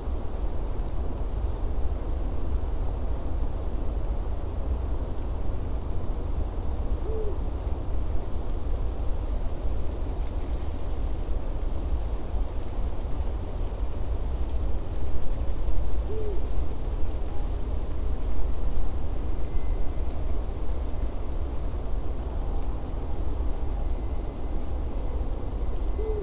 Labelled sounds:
Eurasian Eagle-Owl (Bubo bubo)
- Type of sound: call